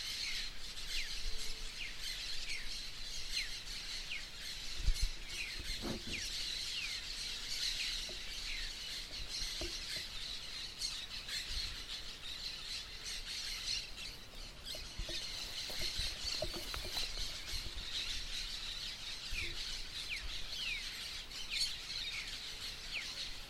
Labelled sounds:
Streaked Saltator (Saltator striatipectus)
- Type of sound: song